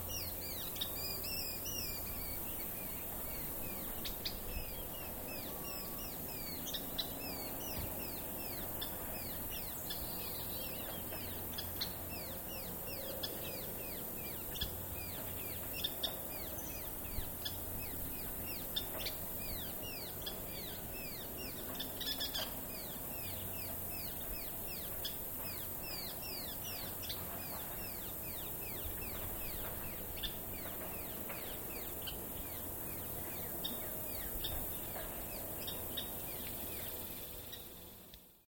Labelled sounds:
Western Kingbird (Tyrannus verticalis)